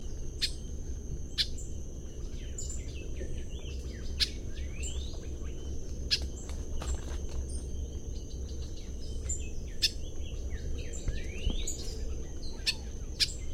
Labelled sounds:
Scarlet-rumped Tanager (Ramphocelus passerinii)
- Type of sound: call
- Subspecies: passerinii
- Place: Ixhuatlan del Sureste, Veracruz, Mexico
- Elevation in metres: 30
- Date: 2015-08-01 08:00